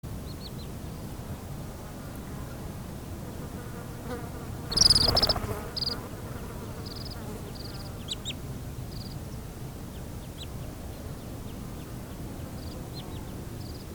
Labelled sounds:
Temminck's Stint (Calidris temminckii)
- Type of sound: flight call
- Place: Novocheboksarsk, gorod Novocheboksarsk, Chuvash Republic, Russian Federation
- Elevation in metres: 60
- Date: 2016-07-31 09:00